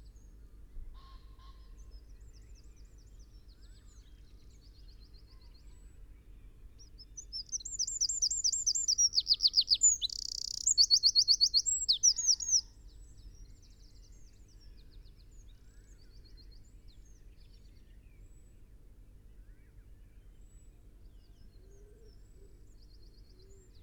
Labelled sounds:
Eurasian Wren (Troglodytes troglodytes)
- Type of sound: song